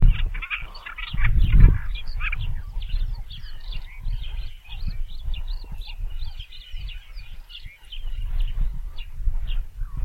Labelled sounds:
Olive-tree Warbler (Hippolais olivetorum)
- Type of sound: song
- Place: Kruger National Park (near Kruger Park), Ehlanzeni, Mpumalanga, South Africa
- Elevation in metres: 300
- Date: 2015-02-11 13:15